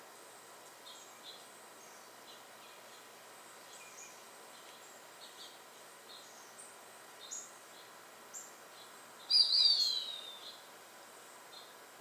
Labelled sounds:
Mississippi Kite (Ictinia mississippiensis)
- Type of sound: call, duet
- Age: adult, juvenile
- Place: Skidaway Island, Chatham County, GA USA, United States
- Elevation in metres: 0
- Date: 2020-08-09 14:30
- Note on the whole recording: Two or sometimes three kites fly over an unseen nest from which a young bird or two continually calls throughout the day. After I posted it, I realized this is a particularly shrill recording, which disappoints me since it was made with professional equipment. I would no suggest anyone using it